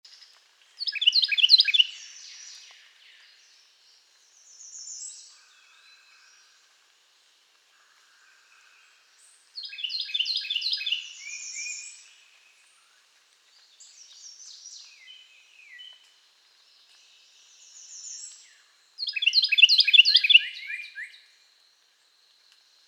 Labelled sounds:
Carolina Wren (Thryothorus ludovicianus)
- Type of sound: song
- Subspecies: ludovicianus
- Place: Reelfoot National Wildlife Refuge, Tennessee, United States
- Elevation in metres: 100
- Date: 2023-05-12 07:57